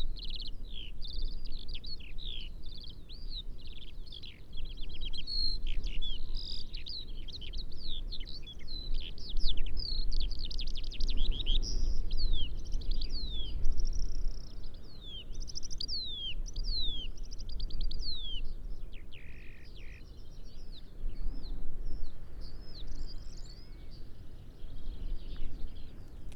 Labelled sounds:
Eurasian Skylark (Alauda arvensis)
- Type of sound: song